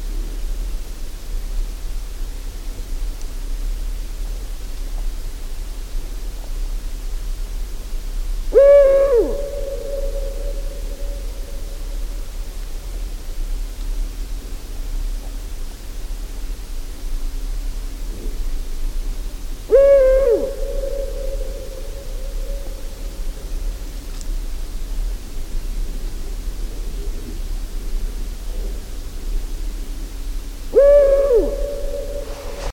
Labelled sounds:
Eurasian Eagle-Owl (Bubo bubo)